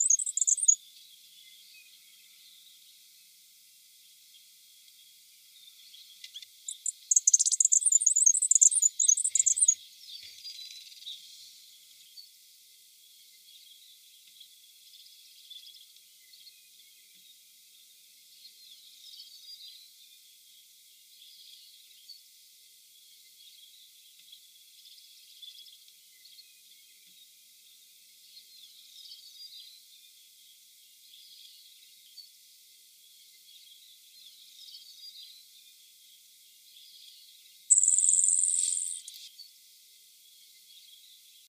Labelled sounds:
Grasshopper Sparrow (Ammodramus savannarum)
- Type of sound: Song